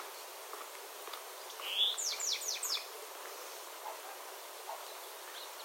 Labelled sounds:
Bewick's Wren (Thryomanes bewickii)
- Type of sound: song
- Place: San Francisco Peninsula (near San Mateo), San Mateo County, California, United States
- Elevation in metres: 40
- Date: 2020-08-02 09:30
- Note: Amplified audio and used a high pass filter. Habitat was oak trees near a creek